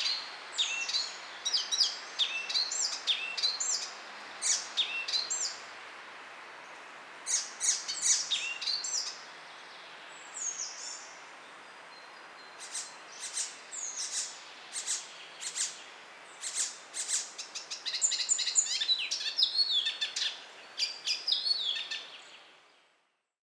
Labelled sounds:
Icterine Warbler (Hippolais icterina)
- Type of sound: song